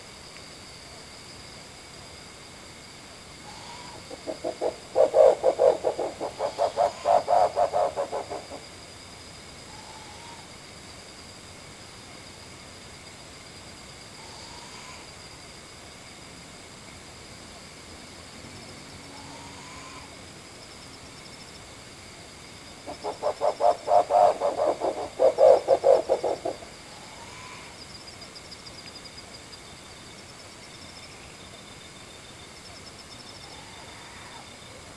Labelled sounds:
Rusty-barred Owl (Strix hylophila)
- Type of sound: call, song
- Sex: female, male
- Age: juvenile
- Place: Delfim Moreira, State of Minas Gerais, Brazil
- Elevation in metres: 1300
- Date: 2023-11-04 19:15
- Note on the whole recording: Voz de três corujas, possivelmente um casal e um imaturo. Os três indivíduos foram vistos